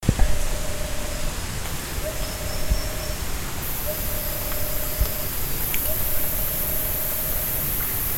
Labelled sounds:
Red-headed Barbet (Eubucco bourcierii)
- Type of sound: song
- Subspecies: bourcierii
- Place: Vereda Algodones, Mambita, Cundinamarca, Colombia
- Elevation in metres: 950
- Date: 2017-05-13 11:09